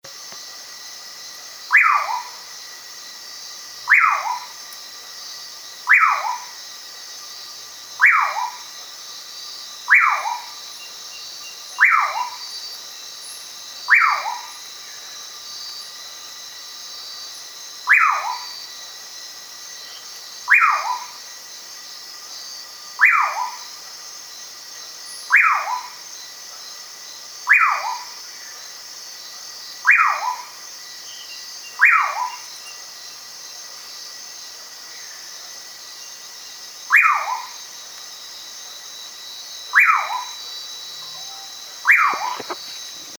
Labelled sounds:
Pauraque (Nyctidromus albicollis)
- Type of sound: song
- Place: Cristalino Jungle Lodge, Alta Floresta, Mato Grosso, Brazil
- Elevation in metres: 260
- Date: 2018-08-21 23:30
- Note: About 30ft away in grassy yard